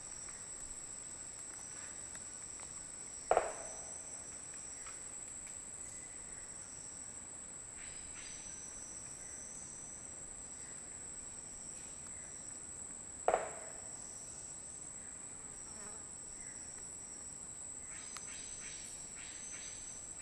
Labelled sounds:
Red-necked Woodpecker (Campephilus rubricollis)
- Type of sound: double rap
- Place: Reserve Naturelle Regionale Tresor, Roura, French Guiana
- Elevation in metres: 240
- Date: 2012-09-07 17:52